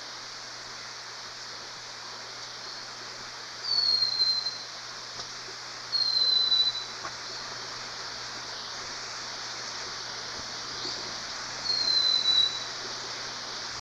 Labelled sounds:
Southern Nightingale-Wren (Microcerculus marginatus)
- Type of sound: song